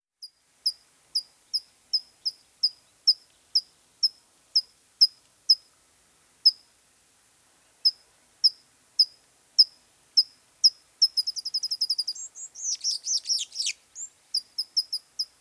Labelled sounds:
California Towhee (Melozone crissalis)
- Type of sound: call
- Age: adult
- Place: Black Canyon Rd, near Ramona, San Diego Co, California, United States
- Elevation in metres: 700
- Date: 2023-04-01 07:28